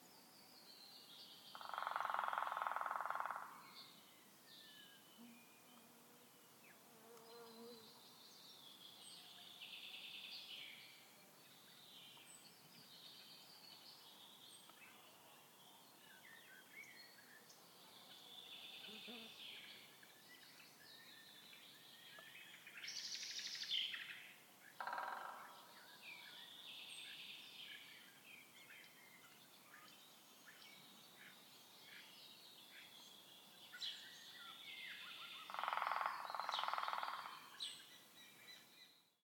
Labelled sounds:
Lesser Spotted Woodpecker (Dryobates minor)
- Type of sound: drumming
- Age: adult
- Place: Poleski NP, Gmina Urszulin, Włodawa County, Lublin Voivodeship, Poland
- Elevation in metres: 170
- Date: 2024-04-15 14:00
- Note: alder forest